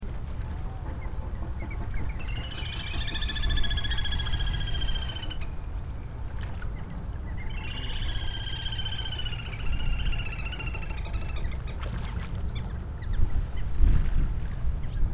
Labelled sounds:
Little Grebe (Tachybaptus ruficollis)
- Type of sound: song
- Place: Nago-torbole, Provincia di Trento, Trentino-Alto Adige, Italy
- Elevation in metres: 60
- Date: 2019-04-05 11:30